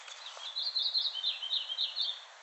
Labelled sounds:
Painted Whitestart (Myioborus pictus)
- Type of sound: song
- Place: Miller Canyon, Cochise County, Arizona, United States
- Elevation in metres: 1800
- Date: 2017-05-21 14:15
- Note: Recording filtered and amplified Bird was singing from canopy above creek in upper Miller Canyon, approximately 3/4 mile above Beatty's Guest Ranch